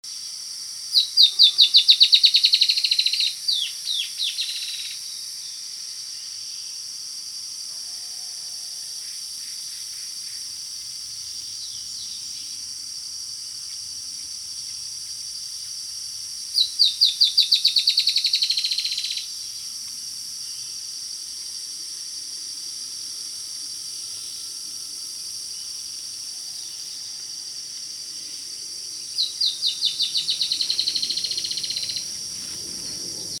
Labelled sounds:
Dusky-tailed Antbird (Drymophila malura)
- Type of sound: female song, song
- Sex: male
- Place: Arujá, São Paulo, Brazil
- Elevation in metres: 850
- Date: 2002-02-23 08:18
- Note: secondary growth - after playback of calls in XC251884